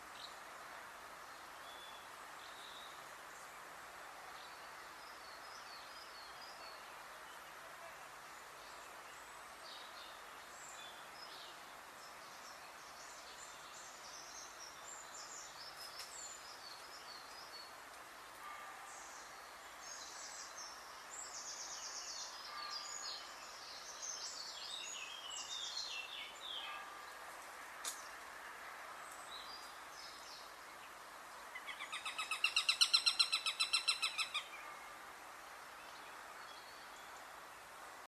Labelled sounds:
Eurasian Sparrowhawk (Accipiter nisus)